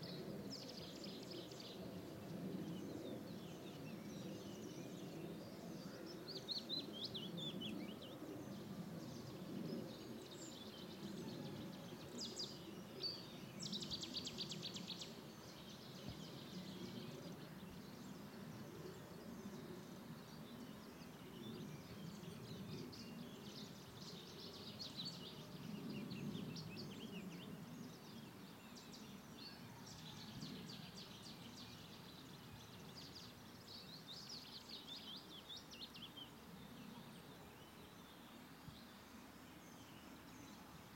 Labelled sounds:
Willow Warbler (Phylloscopus trochilus)
- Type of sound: song